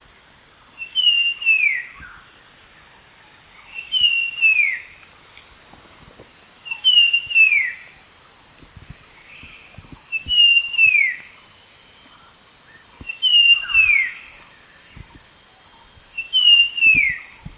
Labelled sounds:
Puff-throated Babbler (Pellorneum ruficeps)
- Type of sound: song
- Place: Garbhanga RF, Guwahati, Assam, India
- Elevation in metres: 180
- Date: 2015-05-24 08:00
- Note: Common & conspicuous in the area, often on trails in pairs